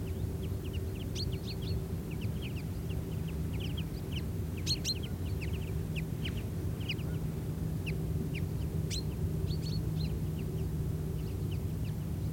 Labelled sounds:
Common Chaffinch (Fringilla coelebs)
- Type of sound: flight call
- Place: Arrondissement Antwerpen (near Kalmthout), Antwerp, Flanders, Belgium
- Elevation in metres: 20
- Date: 2022-10-07 10:00